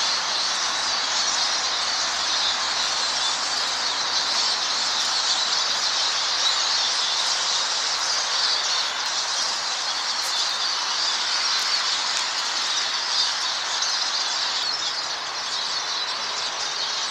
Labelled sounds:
Eurasian Siskin (Spinus spinus)
- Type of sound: call